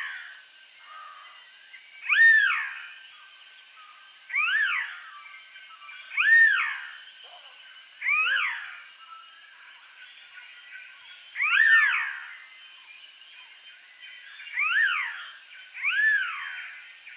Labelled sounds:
Banded Broadbill (Eurylaimus javanicus)